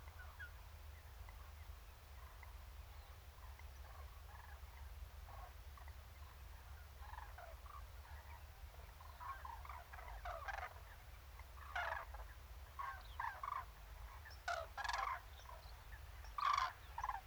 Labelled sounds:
Common Crane (Grus grus)
- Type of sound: flight call